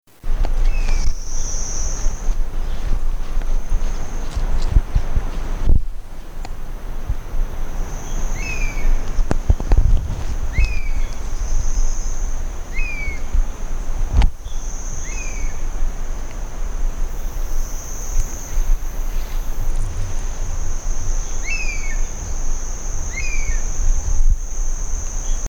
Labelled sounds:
Barred Hawk (Morphnarchus princeps)
- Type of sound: flight call
- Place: Mindo, Pichincha, Ecuador
- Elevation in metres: 1500
- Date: 2003-03-09 9:00